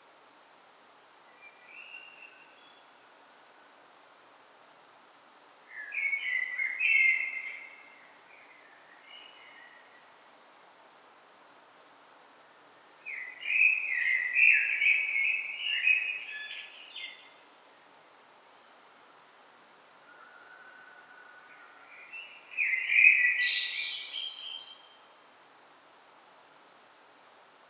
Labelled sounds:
Common Blackbird (Turdus merula)
- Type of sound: song